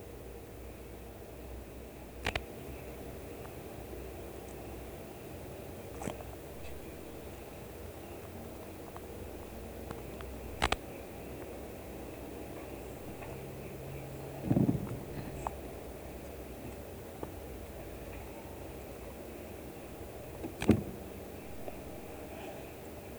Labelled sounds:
Poecilimon bilgeri
- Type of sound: calling song
- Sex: male
- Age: adult
- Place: Antalya, Perge (ca. 15 km nö Antalya) (30° 51' E, 36° 58' N), coll. K.-G. Heller, location: loc_HEL00020, Turkey
- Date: 2000-05-31 21:00
- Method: studio recording
- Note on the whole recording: original filename: POBI0002.wav, Dateireihenfolge 1,k1,2,k2